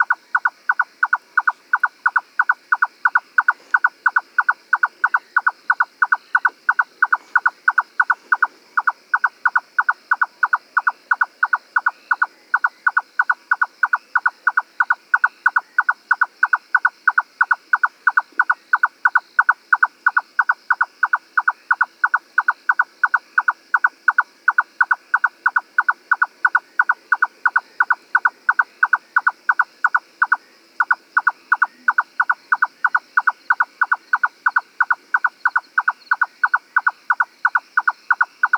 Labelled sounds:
Red-necked Nightjar (Caprimulgus ruficollis)
- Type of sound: song